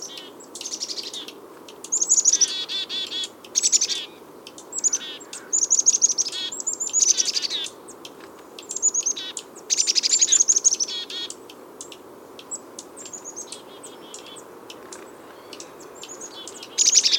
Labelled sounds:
Black-capped Chickadee (Poecile atricapillus)
- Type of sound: call
- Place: Olympia, Thurston County, Washington, United States
- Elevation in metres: 60
- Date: 2019-05-12 11:43